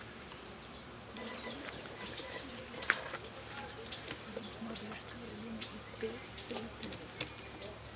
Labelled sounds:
Silver-beaked Tanager (Ramphocelus carbo)
- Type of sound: call
- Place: Feliz Natal, Mato Grosso, Brazil
- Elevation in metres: 340
- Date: 2023-02-23 8:23